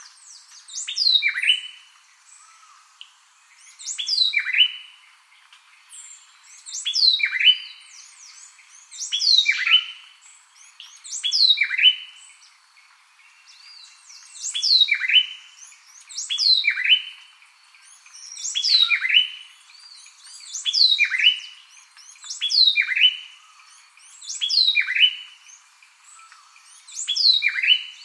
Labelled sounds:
Grey-breasted Wood Wren (Henicorhina leucophrys)
- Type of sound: song
- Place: Mindo, Pichincha, Ecuador
- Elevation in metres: 1200
- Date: 2015-02-03 06:30